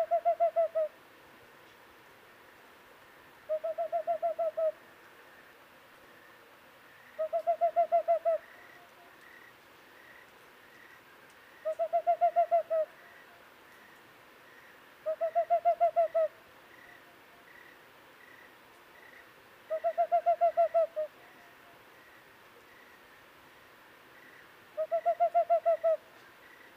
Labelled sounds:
Whiskered Screech Owl (Megascops trichopsis)
- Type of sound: song